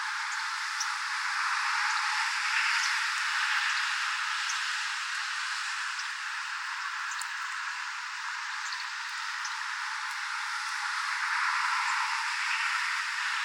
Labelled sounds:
Yellowhammer (Emberiza citrinella)